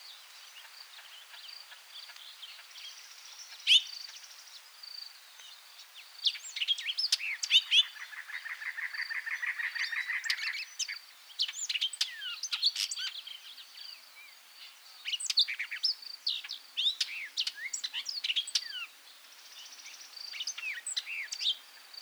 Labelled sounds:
Hooded Oriole (Icterus cucullatus)